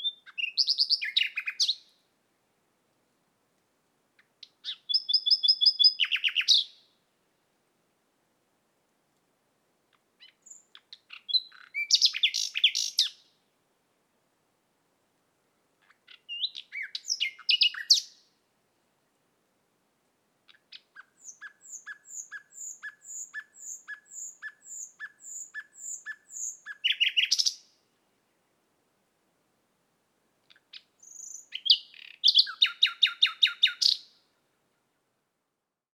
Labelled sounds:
Common Nightingale (Luscinia megarhynchos)
- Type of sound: song